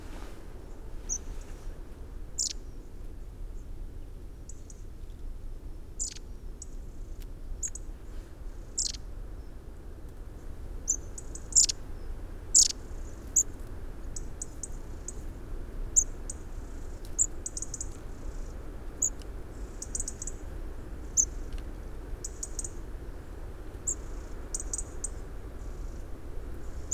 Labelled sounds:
Long-tailed Tit (Aegithalos caudatus)
- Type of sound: call
- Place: Ryedale District (near Helperthorpe), North Yorkshire, England, United Kingdom
- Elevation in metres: 80
- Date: 2012-12-30 08:16